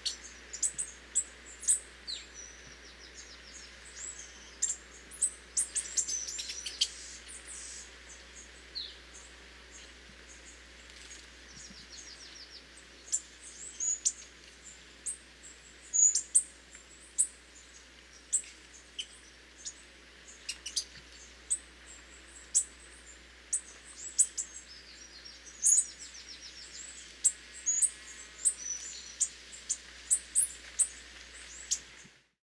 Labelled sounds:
Common Bush Tanager (Chlorospingus flavopectus)